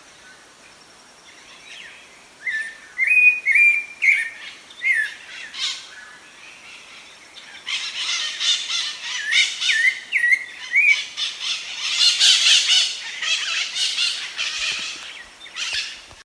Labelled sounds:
Pale-breasted Thrush (Turdus leucomelas)
- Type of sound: song